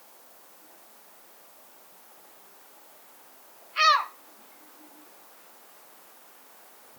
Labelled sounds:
Lesser Black-backed Gull (Larus fuscus)
- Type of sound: call, nocturnal flight call
- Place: Ida Gerhard, Netherlands
- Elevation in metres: 10
- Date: 2020-06-11 23:44